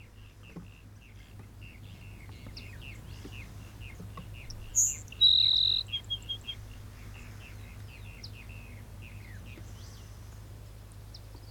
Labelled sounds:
Grassland Sparrow (Ammodramus humeralis)
- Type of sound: song
- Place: Mina Clavero, Córdoba, Argentina
- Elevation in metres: 900
- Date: 2021-10-09 08:30
- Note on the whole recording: Camino a la Gloria 3km de Arroyo de los Sauces